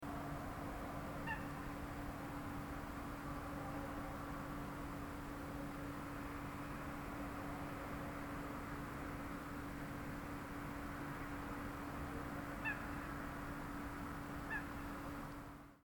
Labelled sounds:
Eurasian Coot (Fulica atra)
- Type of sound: flight call
- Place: Mecklenburg-Vorpommern (near Greifswald), Mecklenburg-Vorpommern, Germany
- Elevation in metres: 0
- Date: 2017-03-27 23:40